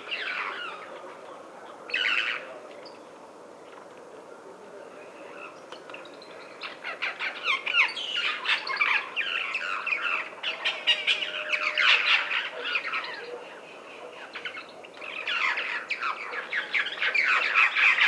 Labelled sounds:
White-fronted Amazon (Amazona albifrons)